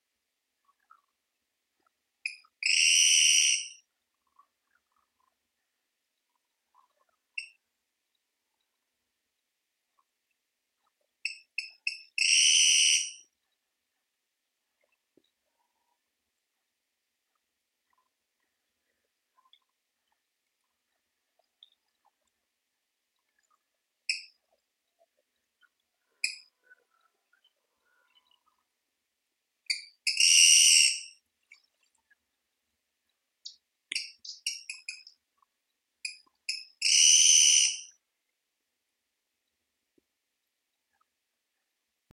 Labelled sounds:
Snethlage's Tody-Tyrant (Hemitriccus minor)
- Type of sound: song
- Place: Near Faz Araçatuba, Lambari D'Oeste, Mato Grosso, Brazil
- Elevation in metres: 220
- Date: 2013-06-21 07:00